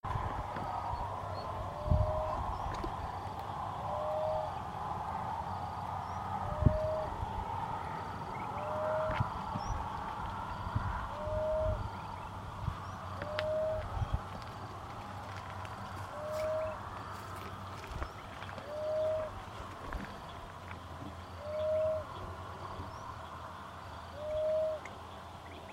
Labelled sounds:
Striped Flufftail (Sarothrura affinis)
- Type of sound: call
- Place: Grahamstown, Western District, Eastern Cape, South Africa
- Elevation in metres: 480
- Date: 2015-07-27 16:30
- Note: Striped Flufftail heard calling in thick grass and fynbos type vegetation in the last afternoon on a sunny winter's day